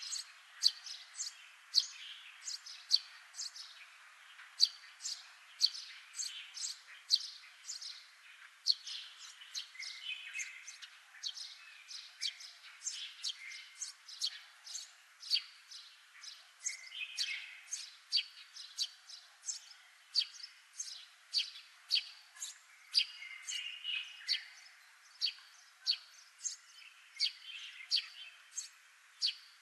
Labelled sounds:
Eurasian Tree Sparrow (Passer montanus)